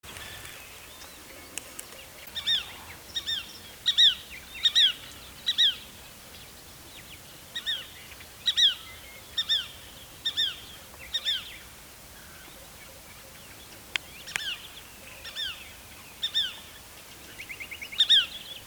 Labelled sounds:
Shikra (Accipiter badius)
- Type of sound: call
- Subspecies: cenchroides
- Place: Karaulbazar District, Bukhara Province, Uzbekistan
- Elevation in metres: 220
- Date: 2014-05-09 05:00